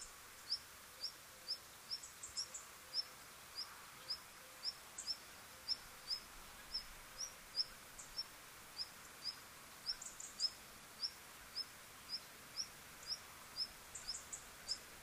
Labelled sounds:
Black Redstart (Phoenicurus ochruros)